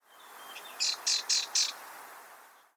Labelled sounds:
Sardinian Warbler (Curruca melanocephala)
- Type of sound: call
- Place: Estuário do Âncora, Caminha, Viana do Castelo, Portugal
- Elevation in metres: 0
- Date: 2021-08-24 07:28